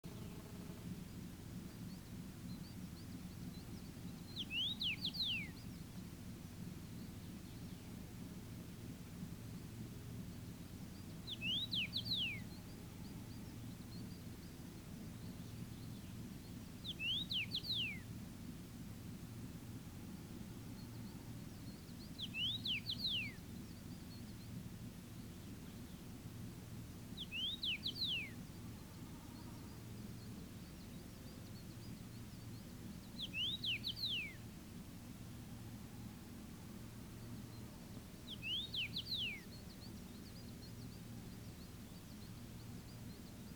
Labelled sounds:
Common Rosefinch (Carpodacus erythrinus)
- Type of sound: song
- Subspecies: grebnitskii
- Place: Khonuu, Momskiy Natsional'nyy Ulus, Respublika Sakha (Yakutiya), Russian Federation
- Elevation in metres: 200
- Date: 2021-06-07 07:00